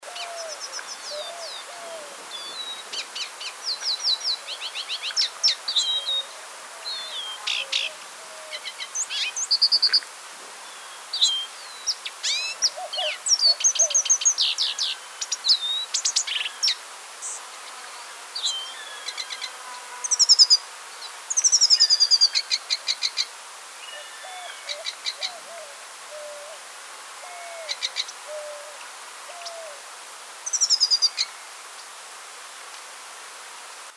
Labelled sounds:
Lesser Goldfinch (Spinus psaltria)
- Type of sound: song
- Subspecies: hesperophilus
- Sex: male
- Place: Lower Florida Canyon, Pima County, Arizona, United States
- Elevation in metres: 1400
- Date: 2018-04-15 07:30